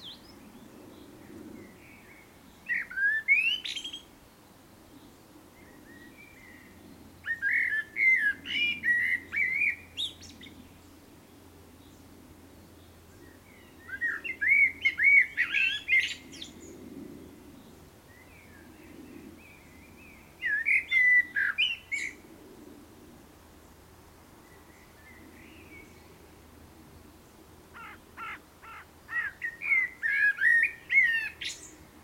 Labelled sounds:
Common Blackbird (Turdus merula)
- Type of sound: song